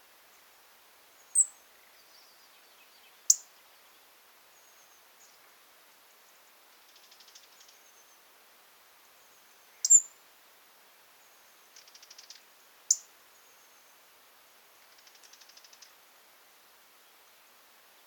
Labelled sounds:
European Robin (Erithacus rubecula)
- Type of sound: call